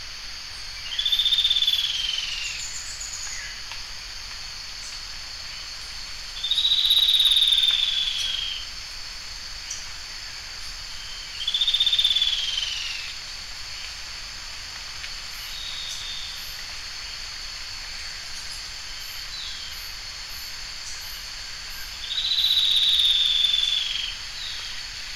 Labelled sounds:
Yellow-breasted Antwren (Herpsilochmus axillaris)
- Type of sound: song